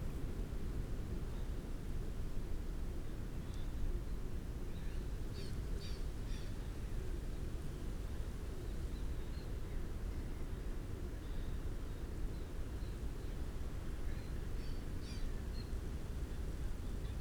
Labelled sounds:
Common Pheasant (Phasianus colchicus)
- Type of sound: call